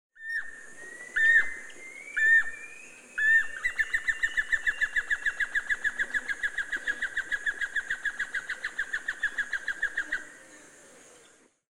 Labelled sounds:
Levaillant's Cuckoo (Clamator levaillantii)
- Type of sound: song
- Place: Janjanbureh, Janjanbureh, Central River, Gambia
- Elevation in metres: 10
- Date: 2018-06-23 17:30